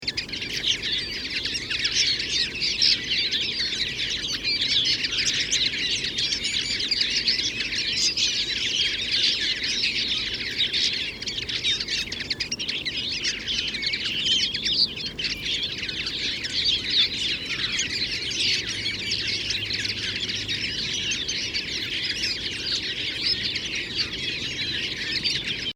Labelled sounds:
Common Linnet (Linaria cannabina)
- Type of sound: song
- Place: Landshut (near Ergolding), Lower Bavaria, Bavaria, Germany
- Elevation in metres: 420
- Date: 2013-10-26 18:00
- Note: chorus (80 ind.) , subsong